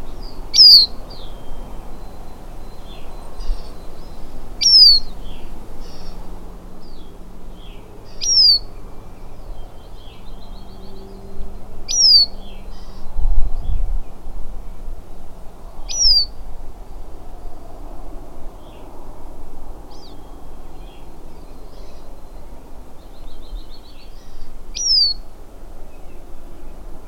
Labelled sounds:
Bicknell's Thrush (Catharus bicknelli)
- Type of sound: call